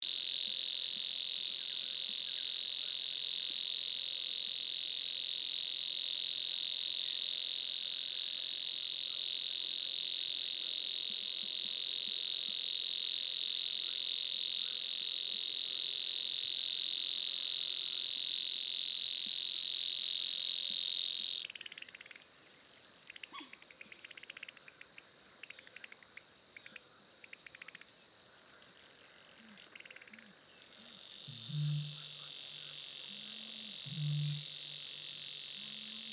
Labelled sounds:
Savi's Warbler (Locustella luscinioides)
- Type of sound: song
- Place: Zajky, Poland
- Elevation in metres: 110
- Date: 2012-05-03 03:40
- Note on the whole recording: song from sparse bushes and reeds on wet meadows